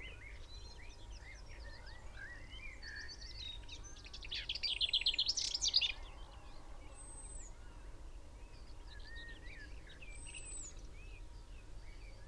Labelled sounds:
Lesser Whitethroat (Curruca curruca)
- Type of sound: song